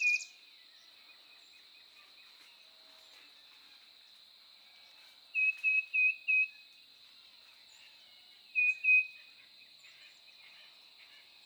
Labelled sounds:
Tufted Titmouse (Baeolophus bicolor)
- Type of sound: song